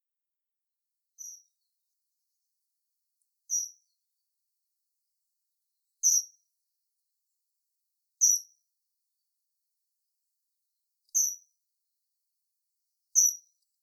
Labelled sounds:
Dunnock (Prunella modularis)
- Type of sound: call
- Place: Essen-Werden, Ruhrgebiet, Nordrhein-Westfalen, Germany
- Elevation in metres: 90
- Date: 2015-09-27 10:55